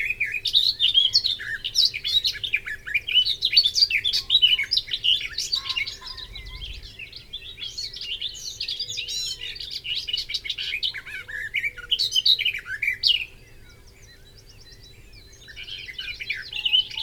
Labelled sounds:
Garden Warbler (Sylvia borin)
- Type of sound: song